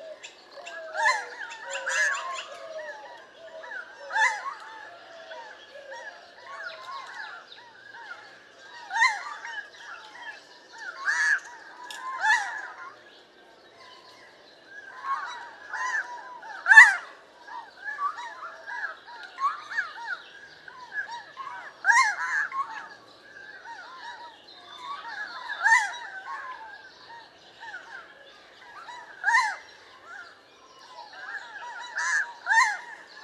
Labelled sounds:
Sinaloa Crow (Corvus sinaloae)
- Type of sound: call